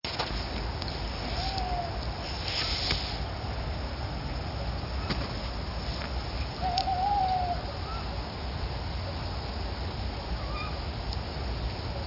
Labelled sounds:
Tawny Owl (Strix aluco)
- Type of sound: begging call, song
- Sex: female, male
- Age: adult, uncertain
- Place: Partille Municipality, Västra Götalands län, Sweden
- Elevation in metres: 140
- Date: 2020-03-16 21:00